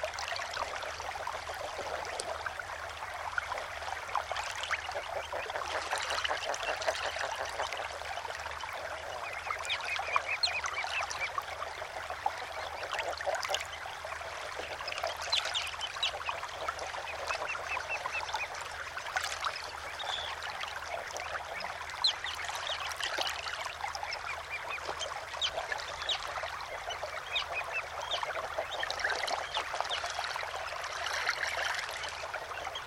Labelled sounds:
Common Eider (Somateria mollissima)
- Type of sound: call